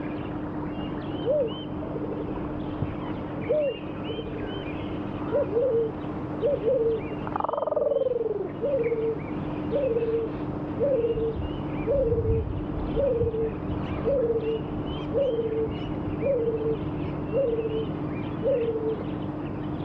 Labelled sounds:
Mourning Collared Dove (Streptopelia decipiens)
- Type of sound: song
- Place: Kruger Park (near Kruger National Park), Mopani, Limpopo, South Africa
- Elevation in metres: 280
- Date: 2015-12-16 06:00
- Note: Two bird seen singing from the ground at a campsite in the Kruger park in the early morning